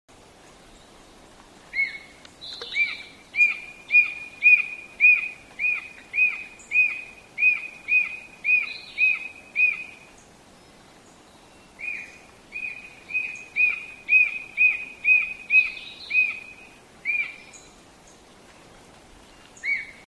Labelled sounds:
Ornate Hawk-Eagle (Spizaetus ornatus)
- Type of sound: call, song
- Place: PN. La Muralla, Olancho, Honduras
- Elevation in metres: 1300
- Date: 2019-02-18 08:30